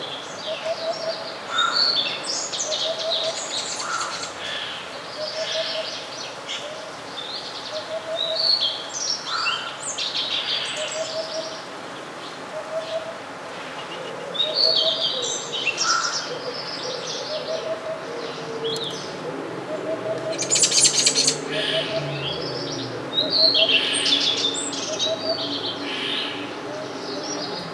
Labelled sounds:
Eurasian Hoopoe (Upupa epops)
- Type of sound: call, song
- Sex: male
- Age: adult
- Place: Montpellier, Hérault, Occitanie, France
- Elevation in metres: 40
- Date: 2024-04-17 07:46